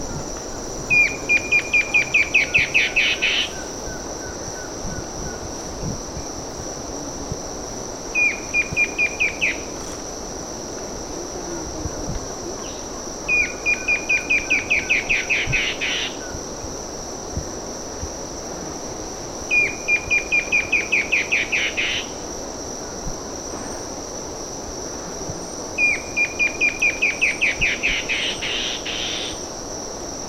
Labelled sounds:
Spix's Warbling Antbird (Hypocnemis striata)
- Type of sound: song
- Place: Parque Nacional da Amazônia, Brazil
- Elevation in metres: 90
- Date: 2016-11-20 06:30